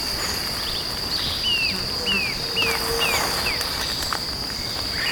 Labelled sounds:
Sibilant Sirystes (Sirystes sibilator)
- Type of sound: song
- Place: PP Urugua-i, Misiones, Argentina
- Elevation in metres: 320
- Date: 2018-12-01 07:30
- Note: Fragmento de canto muy similiar a Lepidocolaptes angustirostris